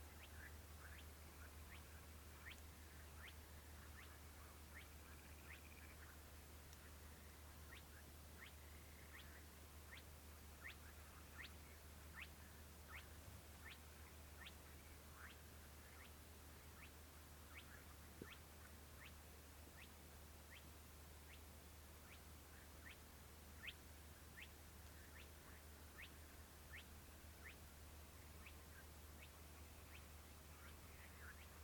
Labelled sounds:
Spotted Crake (Porzana porzana)
- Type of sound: song